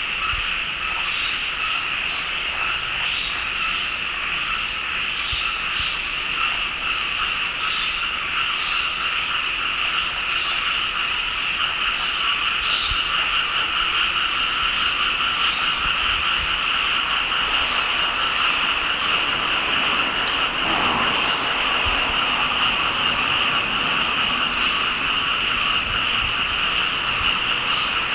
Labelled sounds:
Collared Scops Owl (Otus lettia)